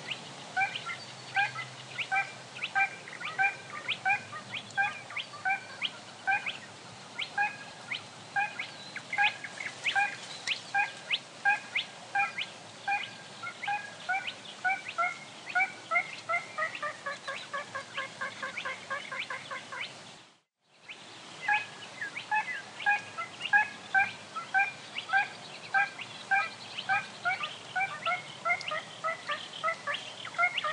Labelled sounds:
Little Crake (Zapornia parva)
- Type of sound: song